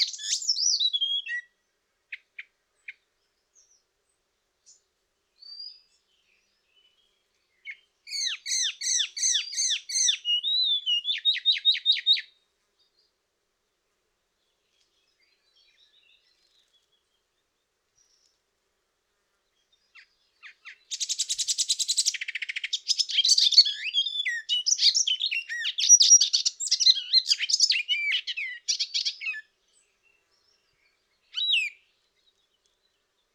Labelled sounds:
Icterine Warbler (Hippolais icterina)
- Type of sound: song